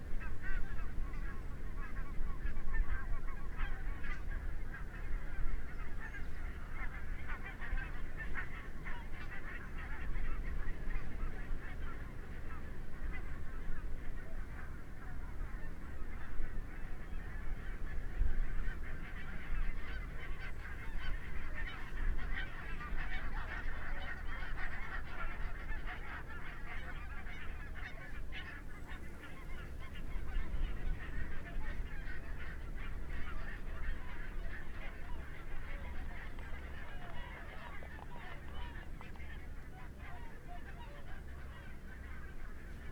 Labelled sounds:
Barnacle Goose (Branta leucopsis)